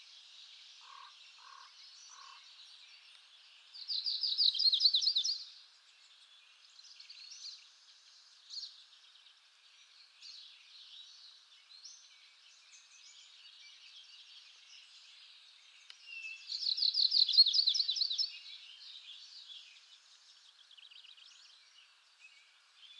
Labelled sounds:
Audubon's Warbler (Setophaga auduboni)
- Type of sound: song